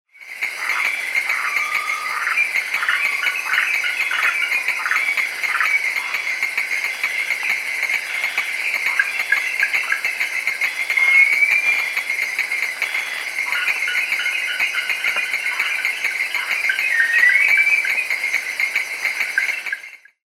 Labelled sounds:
Solomons Frogmouth (Rigidipenna inexpectata)
- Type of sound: call, song
- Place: Near Tohei, Kunua District, Autonomous Region of Bougainville, Papua New Guinea
- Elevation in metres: 295
- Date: 2019-10-17 21:50
- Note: The quiet trills at the start, here delivered separately, are the terminal sequence of the full song. They are easily missed amid insect noise. Also high pitch whistle notes